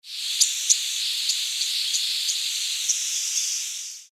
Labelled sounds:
Grey-flanked Cinclodes (Cinclodes oustaleti)
- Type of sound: song
- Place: RP El Manzano Historico, Tunuyan, Mendoza, Argentina
- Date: 2007-02-20